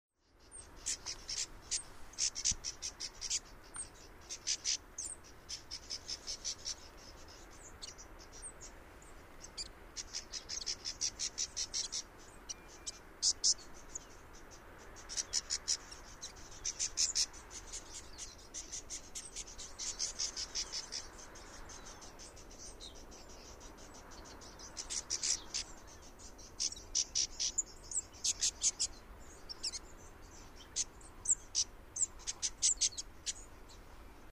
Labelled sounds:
Brown Thornbill (Acanthiza pusilla)
- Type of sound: call
- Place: Point Addis, Victoria, Australia
- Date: 2023-10-13 08:00